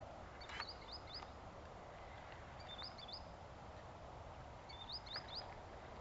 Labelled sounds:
Green Sandpiper (Tringa ochropus)
- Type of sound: flight call
- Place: Zvenigovsky District, Mari El Republic, Russian Federation
- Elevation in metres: 60
- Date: 2013-08-13 08:00